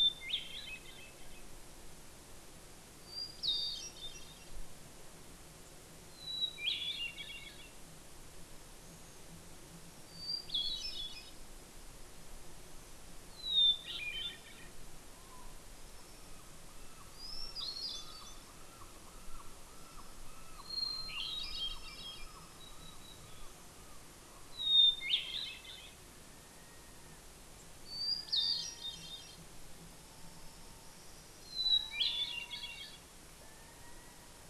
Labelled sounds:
Hermit Thrush (Catharus guttatus)
- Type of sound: song